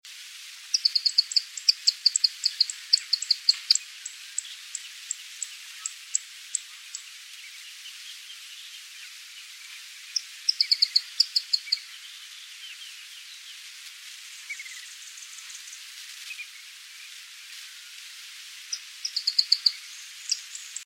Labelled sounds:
Subdesert Brush Warbler (Nesillas lantzii)
- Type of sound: song
- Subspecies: lantzii
- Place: Roadside pools S of Ifaty, Toliara Prov., Madagascar
- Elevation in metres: 50
- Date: 2010-11-05 13:22